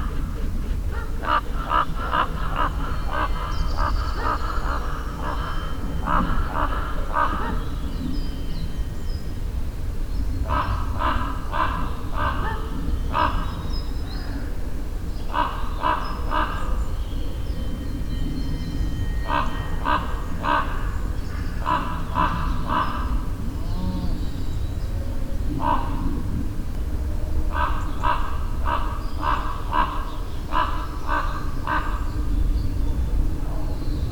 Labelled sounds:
Northern Raven (Corvus corax)
- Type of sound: call